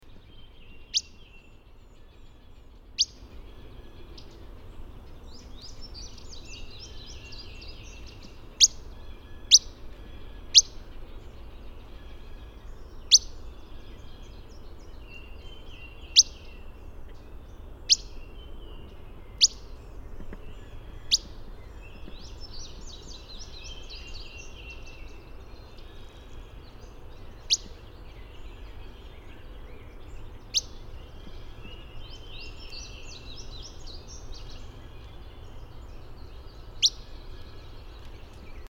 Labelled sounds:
Least Flycatcher (Empidonax minimus)
- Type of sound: call
- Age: adult
- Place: Elsen's Hill, DuPage County, Illinois, United States
- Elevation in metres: 240
- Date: 2020-05-12 07:25